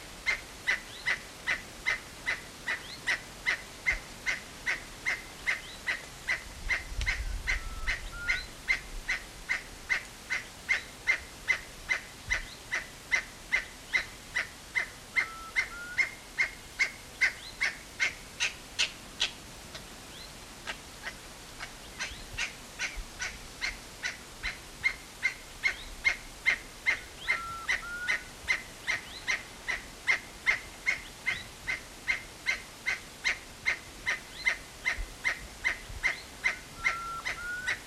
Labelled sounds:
White-throated Toucanet (Aulacorhynchus albivitta)
- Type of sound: song